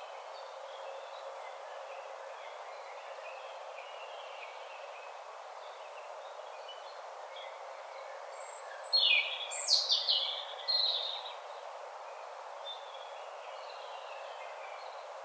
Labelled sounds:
European Robin (Erithacus rubecula)
- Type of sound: song